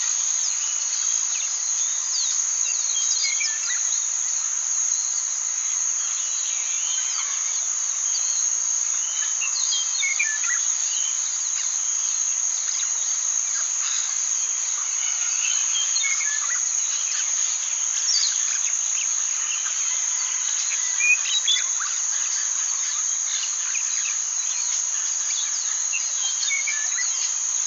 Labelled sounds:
Western Meadowlark (Sturnella neglecta)